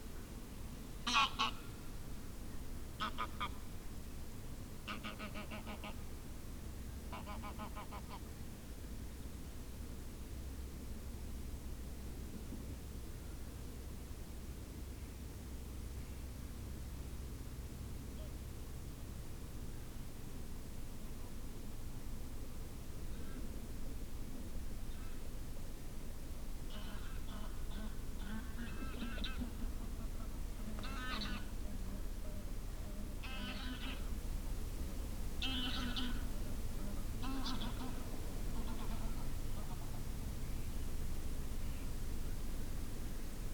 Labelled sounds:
Greylag Goose (Anser anser)
- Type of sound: flight call